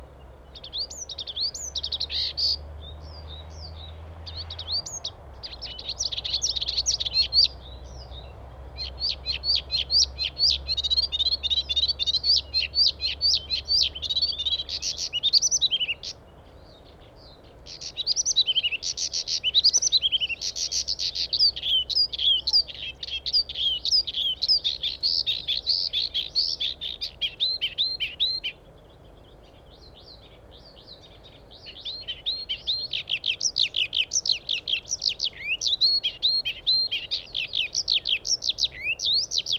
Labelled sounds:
Large-billed Reed Warbler (Acrocephalus orinus)
- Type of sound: song
- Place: Rŭshan, Rushon, Vilojati Muxtori Kūhistoni Badaxşon, Tajikistan
- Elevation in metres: 2000
- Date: 2018-05-21 08:30
- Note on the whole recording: Recording of typical song of Large-billed Reed-Warbler in its habitat. Several birds were present